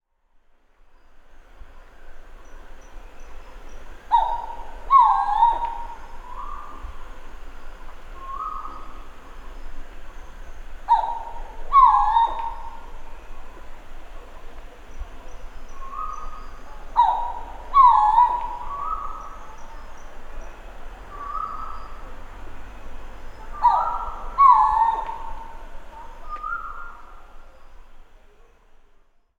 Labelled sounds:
Coral-billed Ground Cuckoo (Carpococcyx renauldi)
- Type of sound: song
- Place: Khao Yai, Thailand
- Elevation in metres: 500